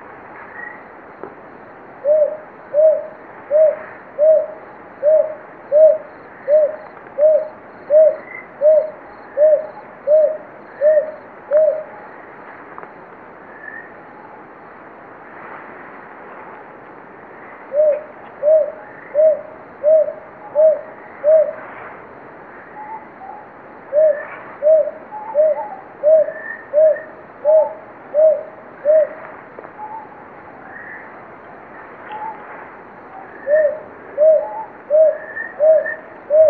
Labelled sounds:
Northern Boobook (Ninox japonica)
- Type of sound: song